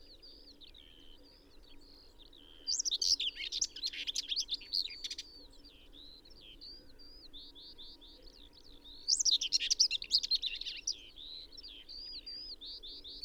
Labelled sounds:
Common Whitethroat (Curruca communis)
- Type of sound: song
- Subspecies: communis
- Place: Ryedale District (near Helperthorpe), North Yorkshire, England, United Kingdom
- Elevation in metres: 80
- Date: 2022-05-12 05:34